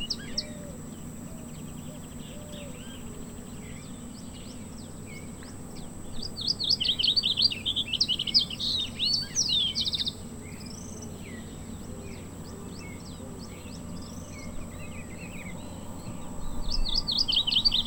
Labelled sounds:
Southern Yellowthroat (Geothlypis velata)
- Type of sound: song